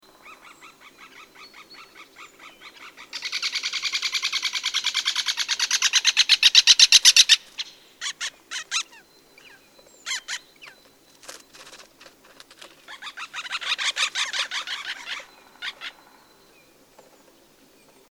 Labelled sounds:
Great Spotted Woodpecker (Dendrocopos major)
- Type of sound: alarm call
- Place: Edsta, Hudiksvall County, Gävleborgs län, Sweden
- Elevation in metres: 60
- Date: 2022-03-05 07:31